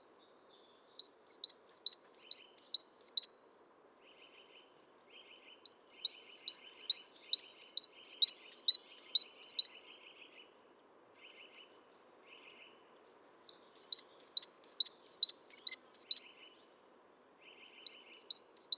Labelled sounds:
Great Tit (Parus major)
- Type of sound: song